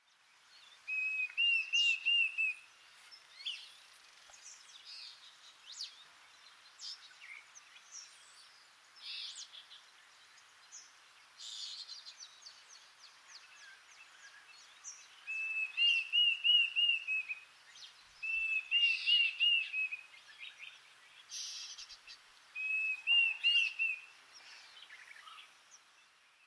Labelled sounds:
Diederik Cuckoo (Chrysococcyx caprius)
- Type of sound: song
- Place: Maruri, Nairobi, Kenya
- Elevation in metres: 1600
- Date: 2015-12-09 07:45